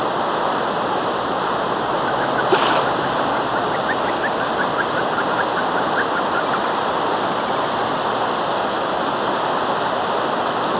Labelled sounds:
Harlequin Duck (Histrionicus histrionicus)
- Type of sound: call, song
- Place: Northeastern Region, Iceland
- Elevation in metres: 260
- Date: 2018-07-28 18:00